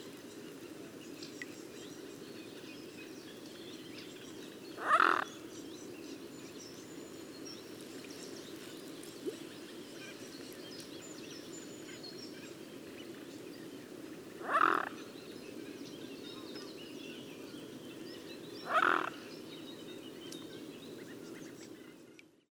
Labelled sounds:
Mute Swan (Cygnus olor)
- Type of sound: alarm call